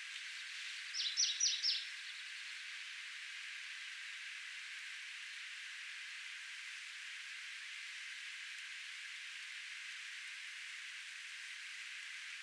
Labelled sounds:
Dusky Warbler (Phylloscopus fuscatus)
- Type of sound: song